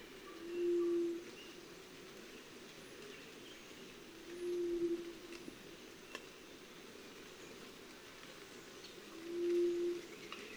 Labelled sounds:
White-faced Quail-Dove (Zentrygon albifacies)
- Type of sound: song